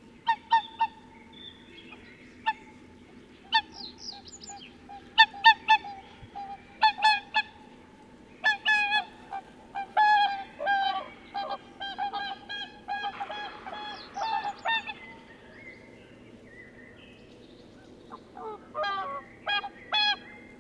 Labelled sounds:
Whooper Swan (Cygnus cygnus)